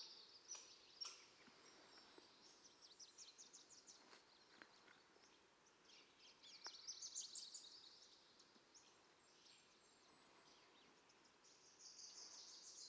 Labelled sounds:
Wilson's Warbler (Cardellina pusilla)
- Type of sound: song